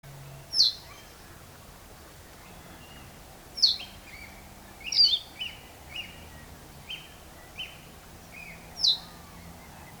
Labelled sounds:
Common Reed Bunting (Emberiza schoeniclus)
- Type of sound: call, song
- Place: Gornomariyskiy Rayon, Mari El Republic, Russian Federation
- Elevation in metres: 60
- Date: 2018-05-12 05:30